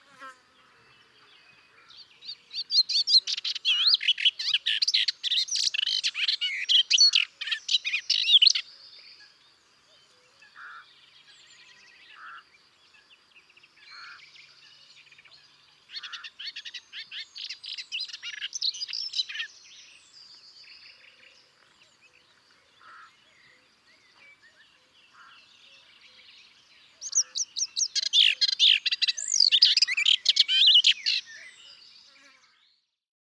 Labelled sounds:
Melodious Warbler (Hippolais polyglotta)
- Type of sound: song